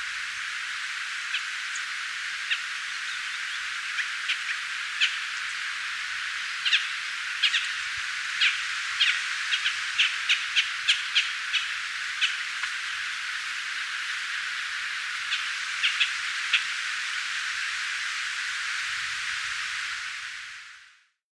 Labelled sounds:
Colombian Mountain Grackle (Macroagelaius subalaris)
- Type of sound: call